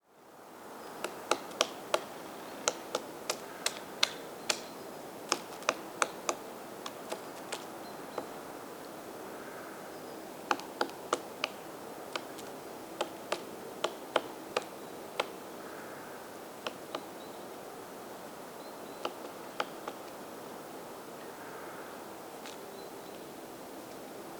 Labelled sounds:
Black Woodpecker (Dryocopus martius)
- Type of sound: pecking
- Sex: male
- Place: Sipoonkorpi, Sipoo, Uusimaa, Finland
- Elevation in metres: 40
- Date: 2022-03-22 09:20